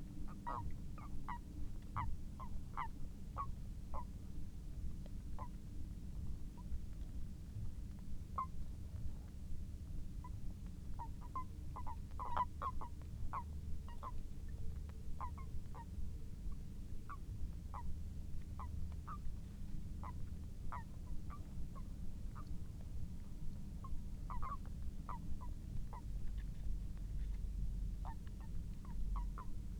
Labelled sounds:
Common Toad (Bufo bufo)
- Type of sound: advertisement call